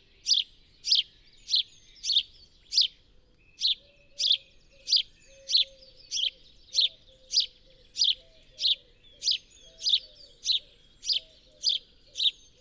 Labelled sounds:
House Sparrow (Passer domesticus)
- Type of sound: call